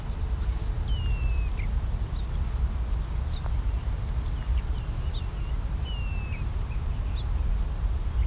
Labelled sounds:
Say's Phoebe (Sayornis saya)
- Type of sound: call
- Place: Griffith Park (near Los Angeles), Los Angeles County, California, United States
- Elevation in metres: 300
- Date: 2022-10-23 08:30